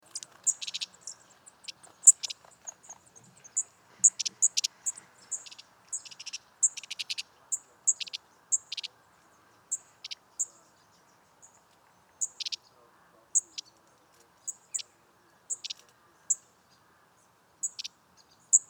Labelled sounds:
Tasmanian Scrubwren (Sericornis humilis)
- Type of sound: call
- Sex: male
- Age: adult
- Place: Bakers Beach, Tasmania, Australia
- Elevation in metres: 10
- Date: 2020-06-29 09:00